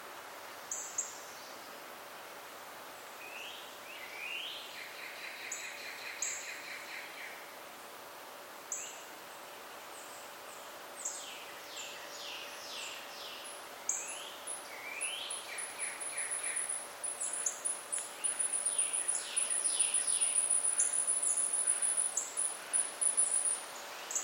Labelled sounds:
Northern Cardinal (Cardinalis cardinalis)
- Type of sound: alarm call
- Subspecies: floridanus
- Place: Skidaway Island, Chatham County, GA USA, United States
- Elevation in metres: 5
- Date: 2014-04-19 16:30
- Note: Hidden in dense shrub. Call is very high pitched. Disassociated with the common cardinal call also heard, but perhaps responding to it